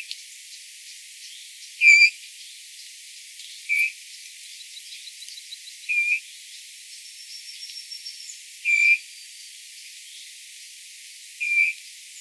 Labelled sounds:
Eurasian Bullfinch (Pyrrhula pyrrhula)